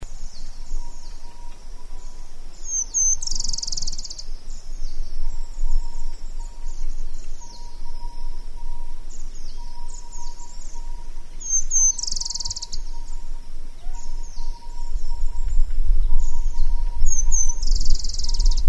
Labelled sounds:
Brown-throated Fulvetta (Fulvetta ludlowi)
- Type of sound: song
- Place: Mandala Pass, Arunachal Pradesh, India
- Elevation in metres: 2500
- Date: 2011-04-15 10:00